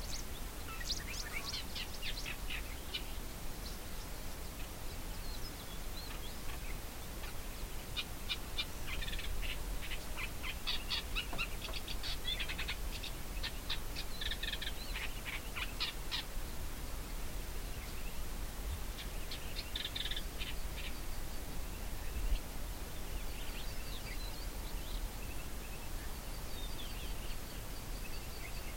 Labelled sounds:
Great Reed Warbler (Acrocephalus arundinaceus)
- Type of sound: song